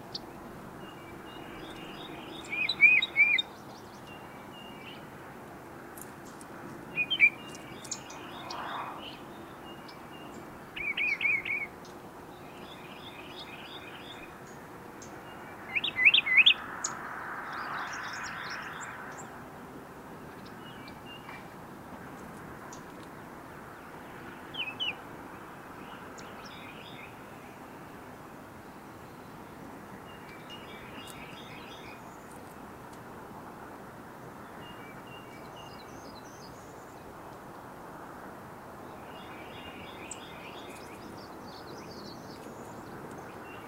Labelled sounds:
Northern Mockingbird (Mimus polyglottos)
- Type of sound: song